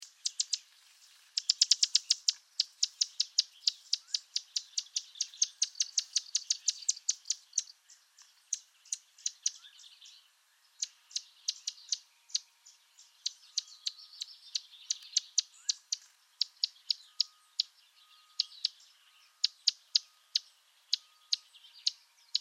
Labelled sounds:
Verdin (Auriparus flaviceps)
- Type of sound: call
- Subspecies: ornatus
- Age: adult
- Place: San Bernardino National Wildlife Refuge, Cochise County, Arizona, United States
- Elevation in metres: 1100
- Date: 2020-08-21 08:28
- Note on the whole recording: hard tick series